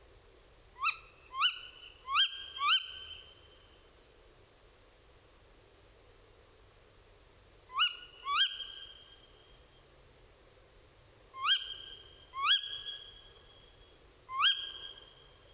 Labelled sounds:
Tawny Owl (Strix aluco)